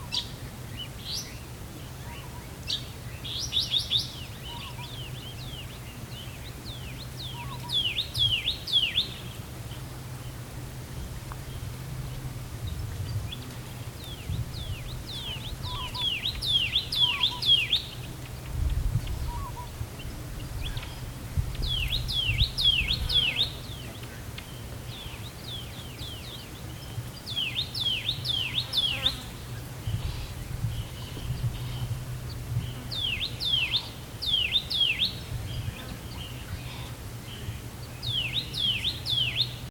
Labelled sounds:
Paperbark Flycatcher (Myiagra nana)